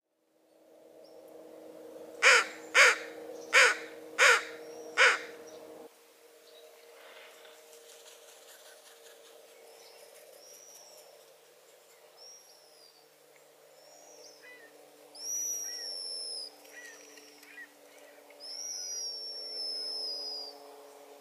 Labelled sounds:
Pigeon Guillemot (Cepphus columba)
- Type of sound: alarm call, call
- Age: adult
- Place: Budd Inlet, Thurston County, Washington, United States
- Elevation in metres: -30
- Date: 2023-07-19 08:00
- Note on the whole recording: Long recording at an active breeding colony while a small flock of crows was present directly below the colony's burrows. Many call types represented. Intermittent levels of high pass filter used to reduce distant traffic noise, and light noise reduction also used. No shortening between intervals. Habitat: rocky tidal shoreline, sheer bluff with mixed forest above. All PIGUs recorded were in the water nearshore. Behavior: mostly resting in a loose flock, occasionally flying or chasing each other. Weather: sunny, calm, relatively warm. Other species: Mostly American Crows, as I wanted to record the PIGU's vocal interactions when the crows were present. A few distant species also observed, including the ones listed as well as gull sp.'s